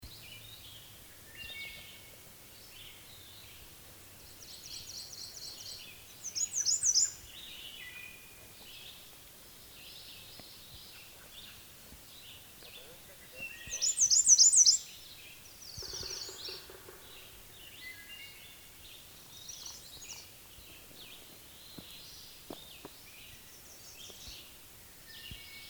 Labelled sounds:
American Redstart (Setophaga ruticilla)
- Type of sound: song
- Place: Whalen State Forest, Town of North Harmony (near Sherman), Chautauqua County, New York, United States
- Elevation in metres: 480
- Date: 2016-06-04 08:31